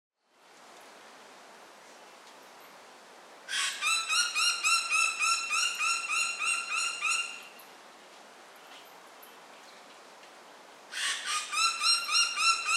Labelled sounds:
Yellow-browed Melidectes (Melidectes rufocrissalis)
- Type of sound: call?
- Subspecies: rufocrissalis
- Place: Bilbilokabip, Ok Tedi headwaters, Western Province, Papua New Guinea
- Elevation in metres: 1800
- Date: 2013-02-18 08:15
- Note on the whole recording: M. rufocrissalis x belfordi hydrids are documented from multiple sites in New Guinea, and many of the call types of these very vocal species are similar. All birds seen at this location showed strong M. rufocrissalis features – pale forehead, pale bill, yellow brow and red facial wattles